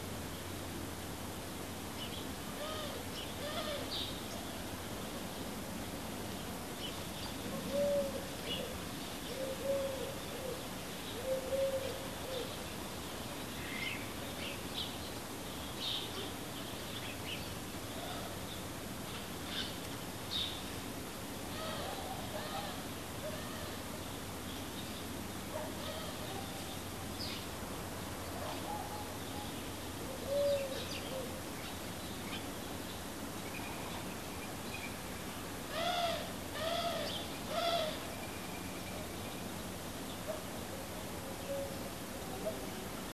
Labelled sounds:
Eurasian Collared Dove (Streptopelia decaocto)